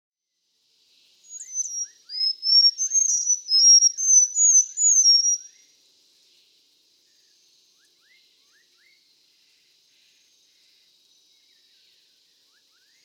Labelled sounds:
Rufous-browed Flycatcher (Anthipes solitaris)